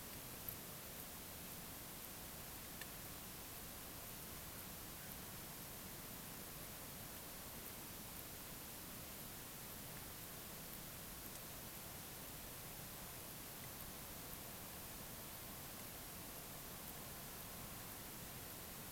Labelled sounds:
Black-crowned Night Heron (Nycticorax nycticorax)
- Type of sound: nocturnal flight call